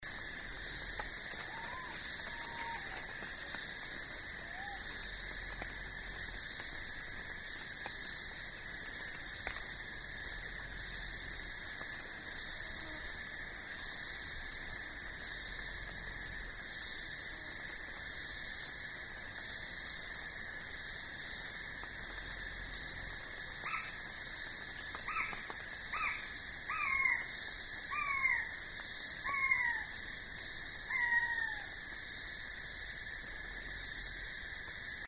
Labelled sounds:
Sula Pitta (Erythropitta dohertyi)
- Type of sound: call, song
- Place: north of Kawalu, Peleng (site 1), Indonesia
- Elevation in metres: 60
- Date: 2011-06-25 07:40
- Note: 'Sula Pitta'. The taxonomy of the erythrogaster group may need revision - more than one species may be involved. Vocalisations differ more between taxa currently included in E. erythrogaster than they do between, for example, the recently split 'banded' pittas of the Greater Sunda region